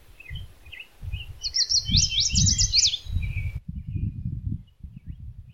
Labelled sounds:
American Yellow Warbler (Setophaga aestiva)
- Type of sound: song
- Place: Trout Lake, Klickitat County, Washington, United States
- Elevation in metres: 600
- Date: 2018-06-20 13:00